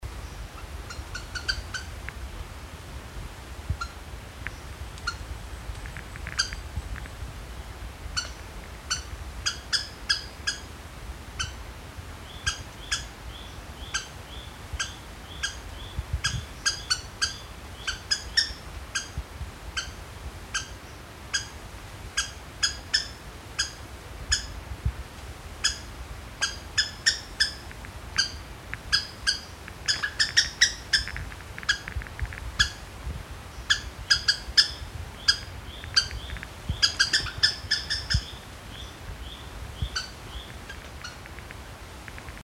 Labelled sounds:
Chestnut-bellied Thrush (Turdus fulviventris)
- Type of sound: call
- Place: Zamora-Chinchipe: Filo de Chumbiriatza, tepui 4.5 km SW Las Orchideas, above "Cabañas Yankuam", Nangaritza Valley, Ecuador
- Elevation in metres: 1550
- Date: 2007-04-10 07:25